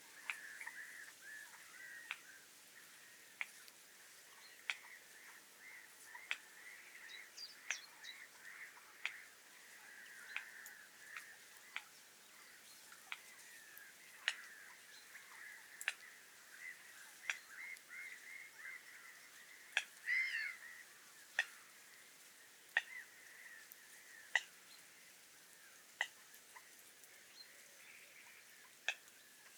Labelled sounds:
Common Moorhen (Gallinula chloropus)
- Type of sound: call